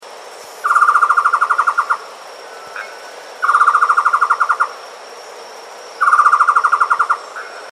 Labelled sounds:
Tepui Antpitta (Myrmothera simplex)
- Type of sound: call
- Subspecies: simplex
- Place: La Escalera, Bolívar, Venezuela
- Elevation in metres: 1400
- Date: 2009-03-21